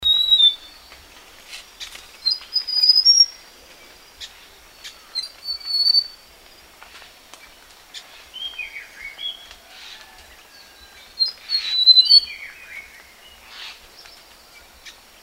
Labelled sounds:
Mountain Tailorbird (Phyllergates cucullatus)
- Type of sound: song
- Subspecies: coronatus
- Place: Tea plantation, Golaghat, Assam, India
- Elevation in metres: 80
- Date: 2012-11-25 08:30